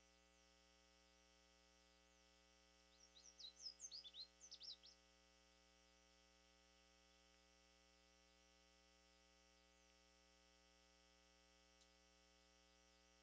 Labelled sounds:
Canada Warbler (Cardellina canadensis)
- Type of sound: song